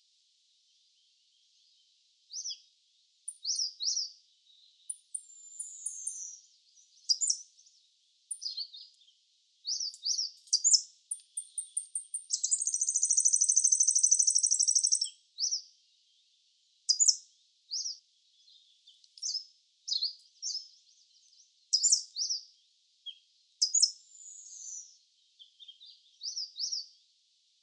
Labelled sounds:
Gansu Leaf Warbler (Phylloscopus kansuensis)
- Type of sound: song